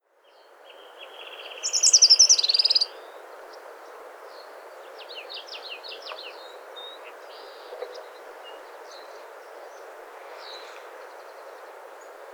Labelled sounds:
Orange-crowned Warbler (Leiothlypis celata)
- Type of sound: song
- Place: Oso Flaco Lake, Nipomo, California, United States
- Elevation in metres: 0
- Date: 2013-04-14 8:02